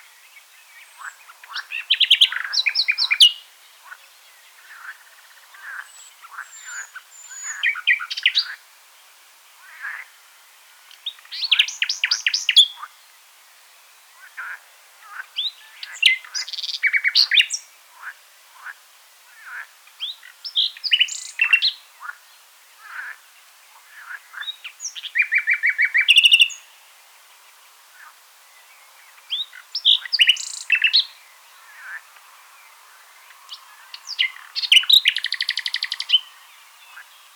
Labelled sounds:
Common Nightingale (Luscinia megarhynchos)
- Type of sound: song